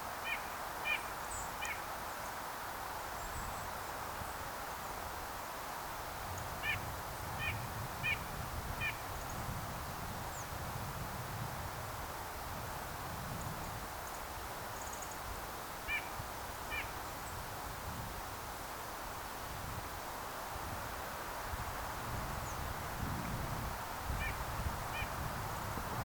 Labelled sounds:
White-breasted Nuthatch (Sitta carolinensis)
- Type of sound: call